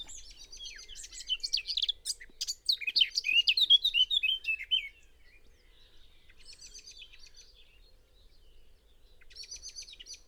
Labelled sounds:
Eurasian Blackcap (Sylvia atricapilla)
- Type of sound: song
- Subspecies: atricapilla
- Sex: male
- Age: adult
- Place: Ryedale District (near Helperthorpe), North Yorkshire, England, United Kingdom
- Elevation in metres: 80
- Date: 2023-05-17 07:19
- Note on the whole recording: Blackcap song ... not edited ... background noise